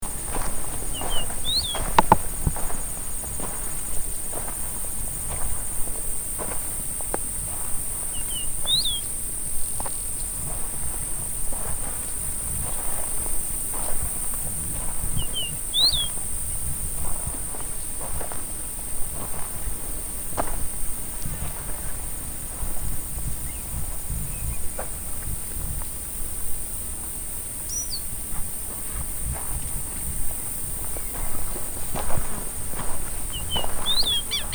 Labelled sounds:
Ibera Seedeater (Sporophila digiacomoi)
- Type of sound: song
- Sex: male
- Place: Estancia La Clarita, Ruta 40 entre 41 y 42, Galarza, Corrientes, Argentina
- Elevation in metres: 80
- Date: 2011-11-29 12:00
- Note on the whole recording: Ind. 19 y 20j Sporophila digiacomoi sp. nov. (Lopez-Lanus 2015). BLL 336-018. Corte original total (especimen acustico para estudio)